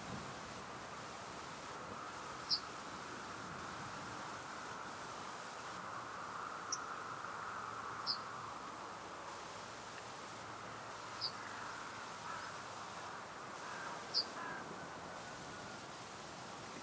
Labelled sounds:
Yellowhammer (Emberiza citrinella)
- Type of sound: call